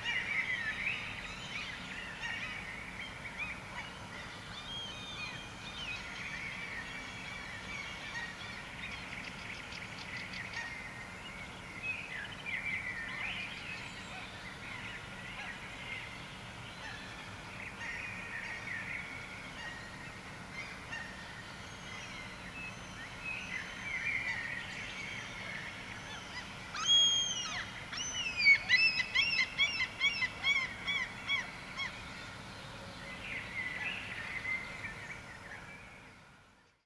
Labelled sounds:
Common Gull (Larus canus)